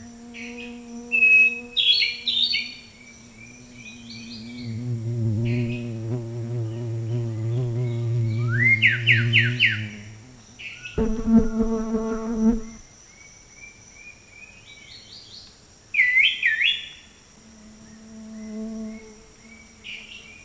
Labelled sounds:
Lawrence's Thrush (Turdus lawrencii)